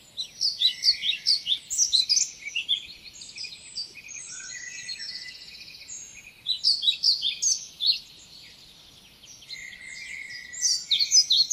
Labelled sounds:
European Pied Flycatcher (Ficedula hypoleuca)
- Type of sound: song